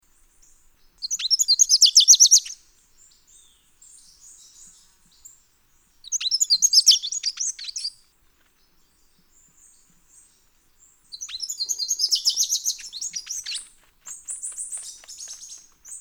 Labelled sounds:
Yellow-thighed Finch (Pselliophorus tibialis)
- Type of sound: call, song
- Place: Parque Nacional Tapanti, La Esperanza entrance, Cartago, Costa Rica
- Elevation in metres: 2700
- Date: 2011-02-09 07:35
- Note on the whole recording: natural vocalization; song from a single bird and pair excitement calls from the same bird and the other member of the pair